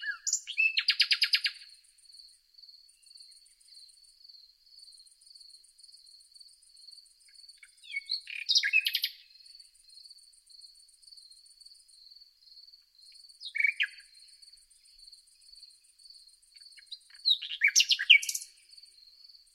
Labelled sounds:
Common Nightingale (Luscinia megarhynchos)
- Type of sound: song